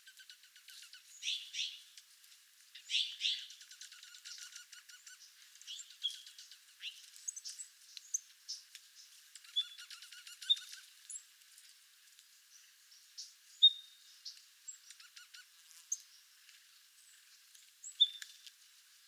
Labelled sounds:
Abert's Towhee (Melozone aberti)
- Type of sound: call